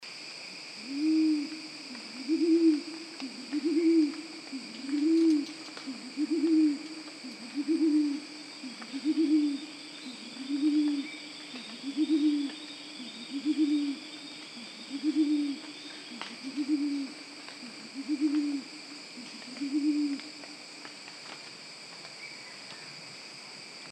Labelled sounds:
Zoe's Imperial Pigeon (Ducula zoeae)
- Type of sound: song
- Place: Elevala River, Western Province, Papua New Guinea
- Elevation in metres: 30
- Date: 2007-06-16 11:20
- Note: Also called Zoe Imperial-Pigeon